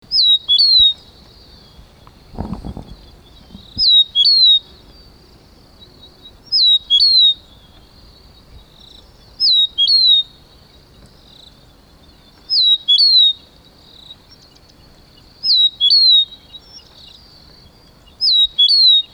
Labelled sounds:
Rufous-naped Lark (Mirafra africana)
- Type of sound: song
- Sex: male
- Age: adult
- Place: Waveren near Bultfontein rd, Bloemfontein, Free State, South Africa
- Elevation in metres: 1300
- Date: 2020-12-31 07:00